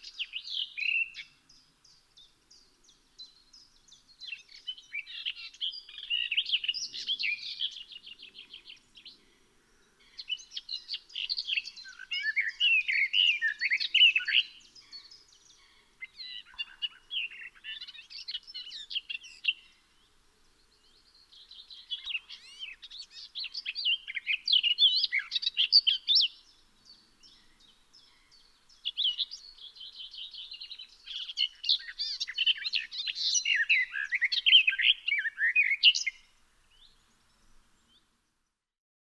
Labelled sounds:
Garden Warbler (Sylvia borin)
- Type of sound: song